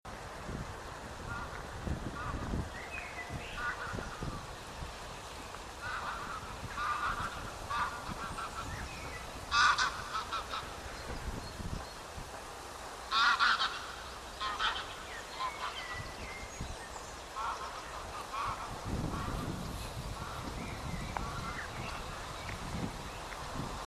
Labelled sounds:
Greylag Goose (Anser anser)
- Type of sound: flight call
- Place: Genneper Parken, Eindhoven, Noord-Brabant, Netherlands
- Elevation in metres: 20
- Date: 2019-04-21 09:36
- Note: Male, female